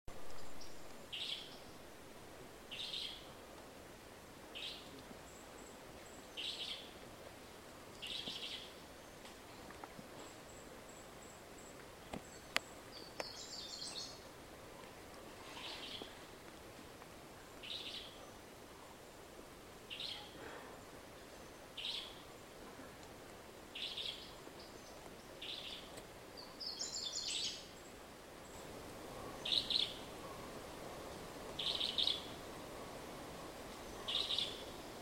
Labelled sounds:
Malagasy Bulbul (Hypsipetes madagascariensis)
- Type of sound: call
- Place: Chez Aroll, Masoala NP, Madagascar
- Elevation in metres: 200
- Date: 2013-11-09 15:00